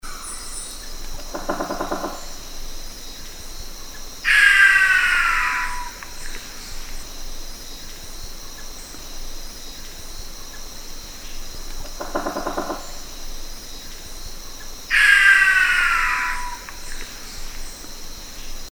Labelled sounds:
Golden-green Woodpecker (Piculus chrysochloros)
- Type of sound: canto e tamborilar
- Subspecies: polyzonus
- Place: RPPN Estação Veracel, Porto Seguro-BA, Bahia, Brazil
- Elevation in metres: 80
- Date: 2016-09-16 06:45
- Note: remarks:Visualização rápida do indivíduo em voo (sem binóculo); habitat:Mata Atlântica; recorder:Sony PCM-M10; microphone:Sennheiser ME-066; volume setting:7.; weather:Ensolarado